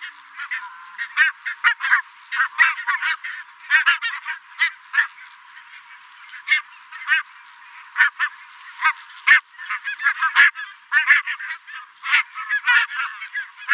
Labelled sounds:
Barnacle Goose (Branta leucopsis)
- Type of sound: call